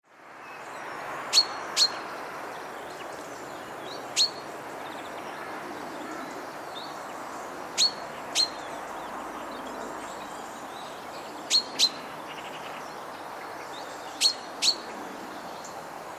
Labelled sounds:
Common Chaffinch (Fringilla coelebs)
- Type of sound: call
- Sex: female
- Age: adult
- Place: Camiño Paraxo Bertamiráns, Ames, Galicia, Spain
- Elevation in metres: 30
- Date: 2022-01-16 10:30